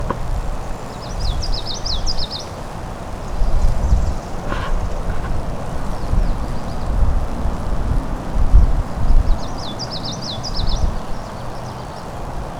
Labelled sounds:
Common Yellowthroat (Geothlypis trichas)
- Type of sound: song
- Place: Cle Elum, Kittitas County, Washington, United States
- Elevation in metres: 600
- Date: 2018-07-04 10:30
- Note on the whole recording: Unusual variation of natural song. This individual was approximately 10 ft away at the start of the recording and then approached to within 1 ft near the end. At 1:05, a Gray Catbird approached the microphone. This drew the Common Yellowthroat towards the microphone for a confrontation. The chip note near 2:45 appeared to be from the Yellowthroat and corresponds with the time of the Catbird leaving. Recorded using an Olympus LS-10 Linear PCM microphone. This recording is unaltered. Background crackle is from overhead high-voltage lines. A small aircraft and wind noise can also be heard